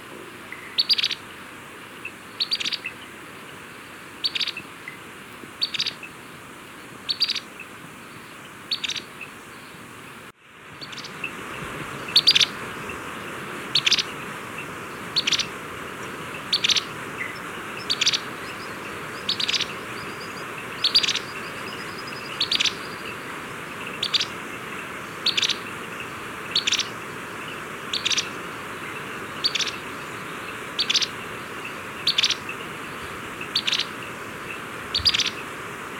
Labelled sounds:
White-throated Tyrannulet (Mecocerculus leucophrys)
- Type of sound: dawn song